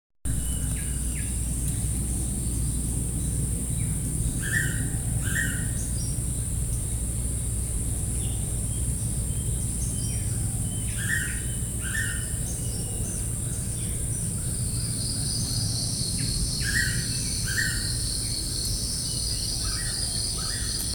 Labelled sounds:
Blue-winged Pitta (Pitta moluccensis)
- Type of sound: call
- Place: Air Hitam Dalam Mangroves, Penang, Malaysia
- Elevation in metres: 0
- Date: 2022-03-23 08:30